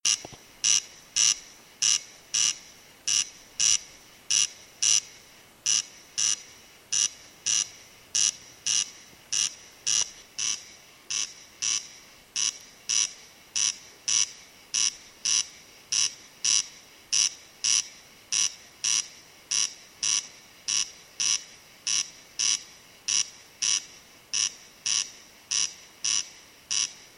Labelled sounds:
Corn Crake (Crex crex)
- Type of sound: song
- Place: Kudowa-Zdrój, Kłodzko County, Lower Silesian Voivodeship, Poland
- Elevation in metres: 600
- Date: 2014-06-13 22:10